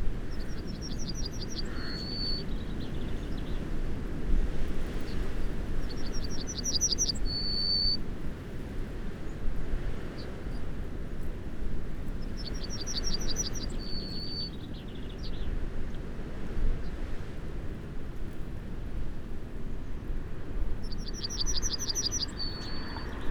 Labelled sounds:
Yellowhammer (Emberiza citrinella)
- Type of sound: song